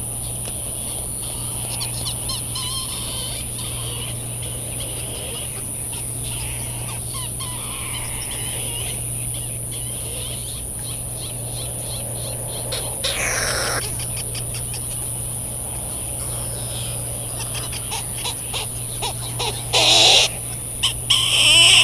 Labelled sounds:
Bonin Petrel (Pterodroma hypoleuca)